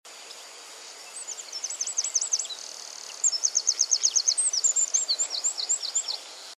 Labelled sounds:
Eurasian Wren (Troglodytes troglodytes)
- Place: Esteveira, São Facundo, Abrantes, Portugal
- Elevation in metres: 200
- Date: 2012-04-28 08:00